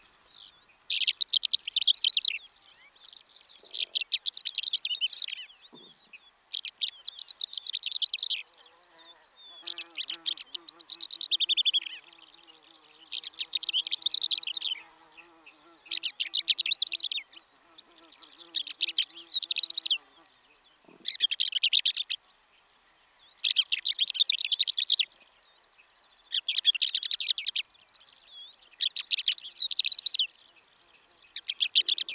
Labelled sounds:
Mediterranean Short-toed Lark (Alaudala rufescens)
- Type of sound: song
- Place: Campo de Belchite (near Codo), Zaragoza, Aragon, Spain
- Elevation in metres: 260
- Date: 2022-05-17 20:00